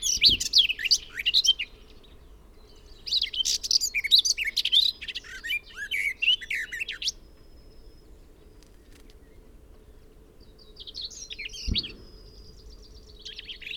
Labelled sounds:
Garden Warbler (Sylvia borin)
- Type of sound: song